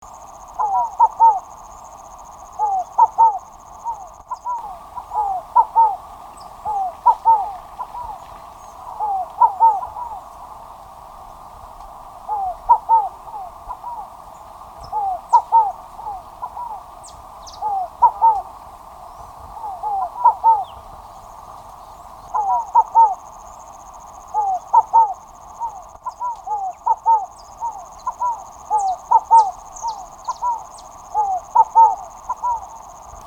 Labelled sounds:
Scaled Dove (Columbina squammata)
- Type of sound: song
- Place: Fazenda Trilhas do Sol, Rio Negro - MS, Brazil
- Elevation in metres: 400
- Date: 2011-08-03 12:28